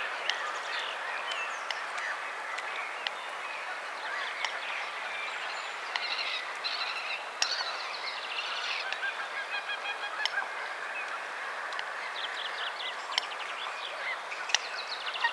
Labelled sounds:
Eurasian Coot (Fulica atra)
- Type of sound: call